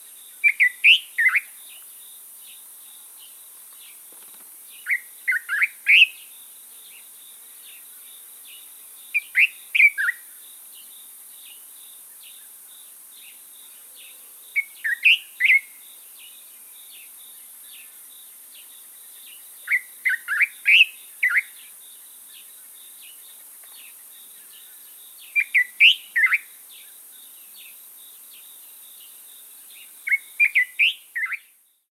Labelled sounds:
Dark-capped Bulbul (Pycnonotus tricolor)
- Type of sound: song